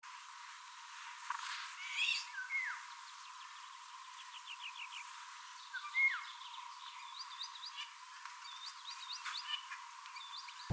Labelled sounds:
Common Starling (Sturnus vulgaris)
- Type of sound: imitation, song
- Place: Urzhumskoye lesnichestvo, Zvenigovsky District, Mari El Republic, Russian Federation
- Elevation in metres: 70
- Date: 2014-04-19 08:30